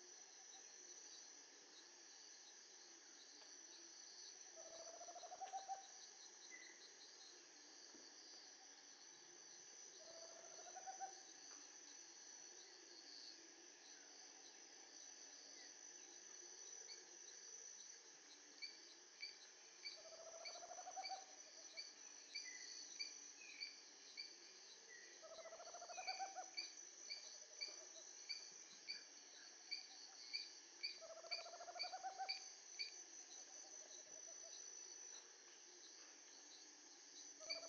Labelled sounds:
Tropical Screech Owl (Megascops choliba)
- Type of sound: song